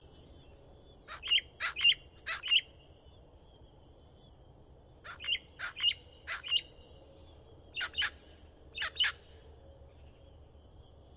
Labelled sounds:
Red-lored Amazon (Amazona autumnalis)
- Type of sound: song
- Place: Ixhuatlan del Sureste, Veracruz, Mexico
- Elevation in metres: 30
- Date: 2016-06-02 08:00